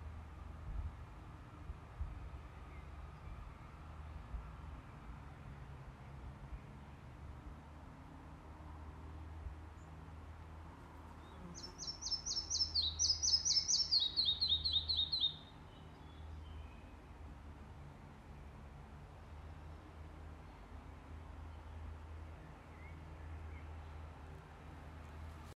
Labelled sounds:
Red-breasted Flycatcher (Ficedula parva)
- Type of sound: song